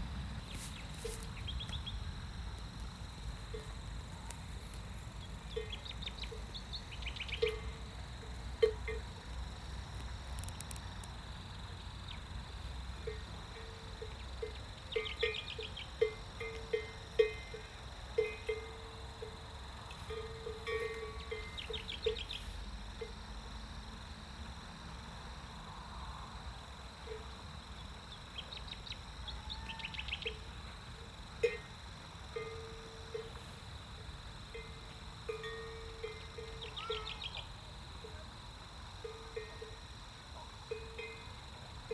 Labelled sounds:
Striated Grassbird (Megalurus palustris)
- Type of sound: song
- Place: Southern Wetland Park, Puer, Yunnan, China
- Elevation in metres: 1300
- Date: 2024-01-16 17:30